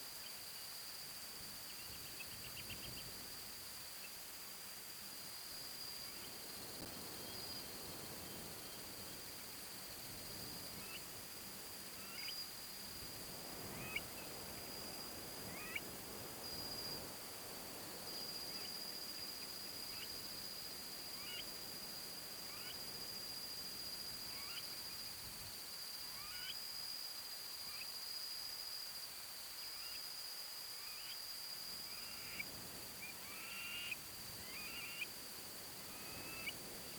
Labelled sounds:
Eurasian Stone-curlew (Burhinus oedicnemus)
- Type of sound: song